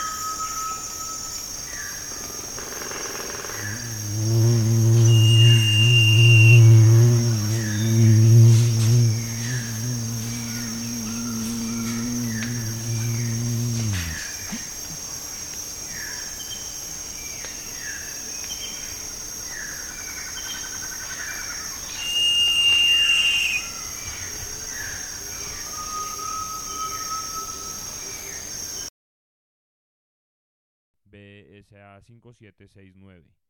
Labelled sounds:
Great Jacamar (Jacamerops aureus)